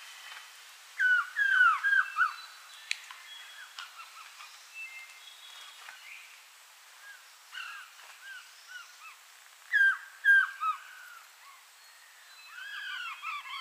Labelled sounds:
Collared Trogon (Trogon collaris)